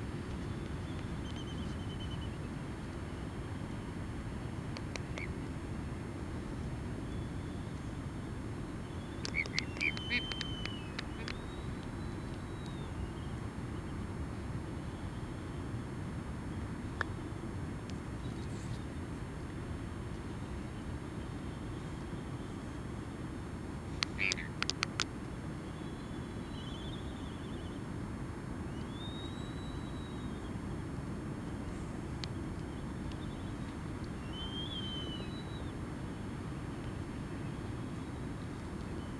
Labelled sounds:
Black-footed Albatross (Phoebastria nigripes)
- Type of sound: call